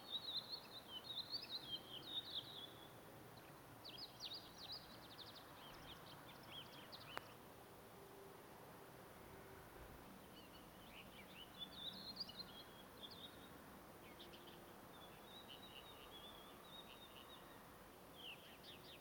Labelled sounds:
Crested Lark (Galerida cristata)
- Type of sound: song